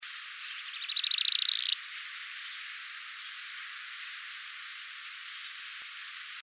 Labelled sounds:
Puna Canastero (Asthenes sclateri)
- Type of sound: song
- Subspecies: lilloi
- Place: Sierra de Santa Victoria, Salta, Argentina
- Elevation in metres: 4350
- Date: 2006-12-07 07:16
- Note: There were several minutes between each song phrase